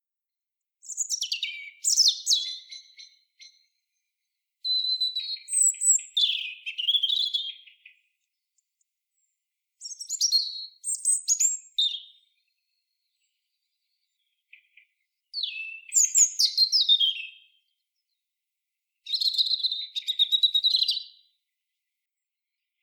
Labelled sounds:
European Robin (Erithacus rubecula)
- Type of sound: song
- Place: Essen-Werden, Ruhrgebiet, Nordrhein-Westfalen, Germany
- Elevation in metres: 90
- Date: 2017-02-04 07:18